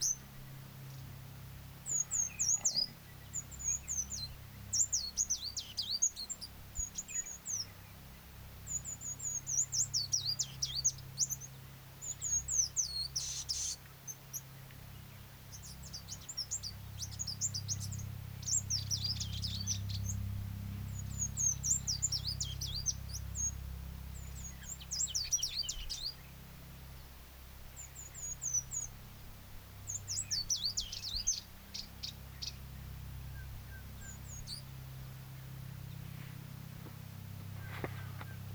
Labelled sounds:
Fairy Flycatcher (Stenostira scita)
- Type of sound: call